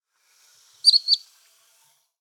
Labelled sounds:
Wood Sandpiper (Tringa glareola)
- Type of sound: alarm call
- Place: Bowra Station, near Cunnamulla, Queensland, Australia
- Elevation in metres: 200
- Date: 2018-08-20 08:30